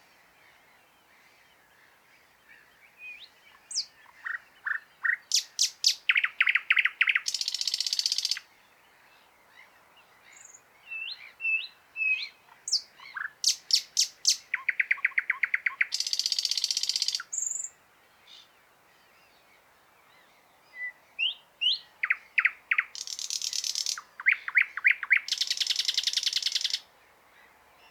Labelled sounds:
Thrush Nightingale (Luscinia luscinia)
- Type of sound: song